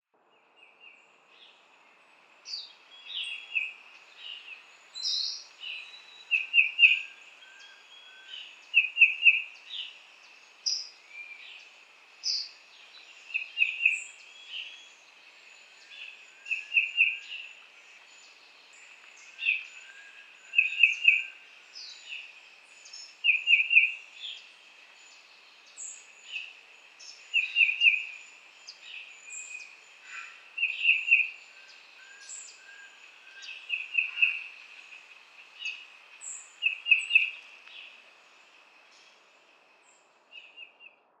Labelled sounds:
Green Shrike-Vireo (Vireolanius pulchellus)
- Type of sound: song
- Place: Parque Natural Metropolitano, Panama-city, Panama
- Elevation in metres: 90
- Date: 2023-12-02 09:31